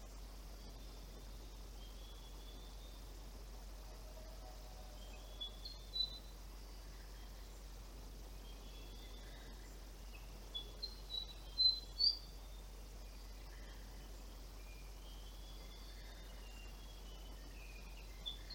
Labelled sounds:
White-throated Fantail (Rhipidura albicollis)